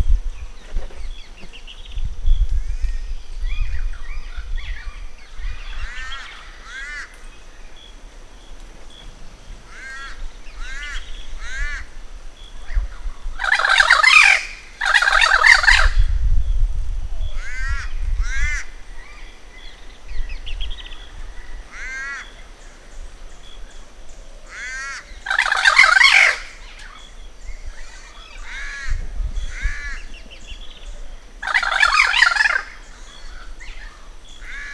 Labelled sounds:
Cuban Crow (Corvus nasicus)
- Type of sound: call